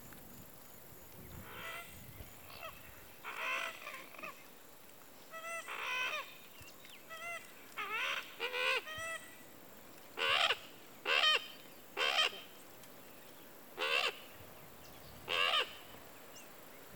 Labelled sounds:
Common Gallinule (Gallinula galeata)
- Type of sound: song
- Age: adult
- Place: Laguna de Butare, Venezuela
- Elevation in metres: 10
- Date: 2022-12-30 15:00